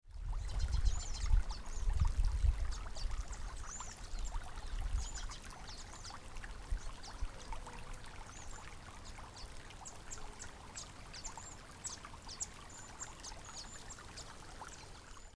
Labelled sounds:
Common Waxbill (Estrilda astrild)
- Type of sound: call
- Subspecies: cavendishi
- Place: Zomba plateau, Malawi
- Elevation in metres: 1700
- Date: 2009-04-26 10:30